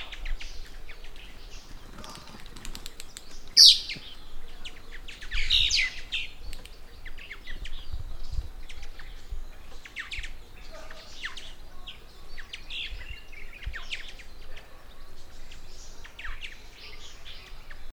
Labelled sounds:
White-browed Laughingthrush (Pterorhinus sannio)
- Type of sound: call